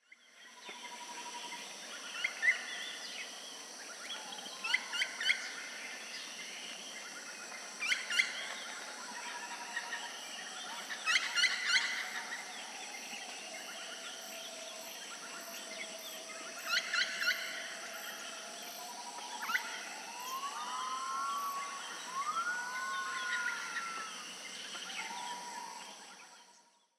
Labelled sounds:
Great Slaty Woodpecker (Mulleripicus pulverulentus)
- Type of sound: flight call
- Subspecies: pulverulentus
- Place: Ulu Muda, Kedah (nr Earth Lodge), Malaysia
- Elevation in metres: 120
- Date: 2018-03-22 08:00